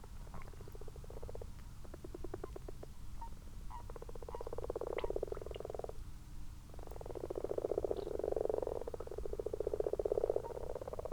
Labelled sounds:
Common Frog (Rana temporaria)
- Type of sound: advertisement call